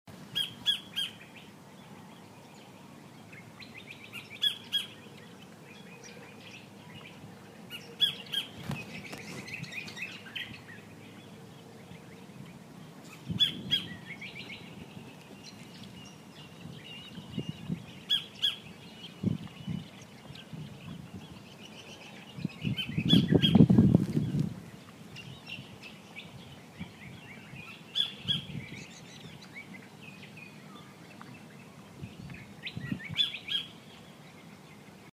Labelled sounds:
Torresian Kingfisher (Todiramphus sordidus)
- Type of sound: call
- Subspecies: pilbara
- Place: Point Samson, Shire of Roebourne, Western Australia, Australia
- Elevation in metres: 0
- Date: 2017-10-15 17:17
- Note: Calling loudly on edge of mangroves and near boat ramp. Recorded with iPhone 5s and amplified 10db in Audacity